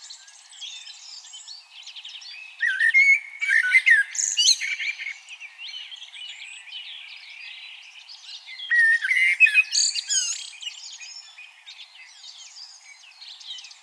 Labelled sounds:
Common Blackbird (Turdus merula)
- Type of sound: song